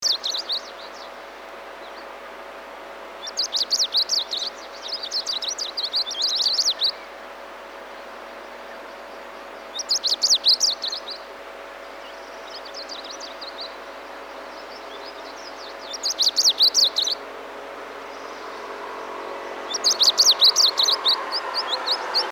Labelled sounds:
Long-tailed Rosefinch (Carpodacus sibiricus)
- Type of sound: song
- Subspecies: henrici
- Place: Garze, Sichuan, China
- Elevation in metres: 1900
- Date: 2013-05-31 10:00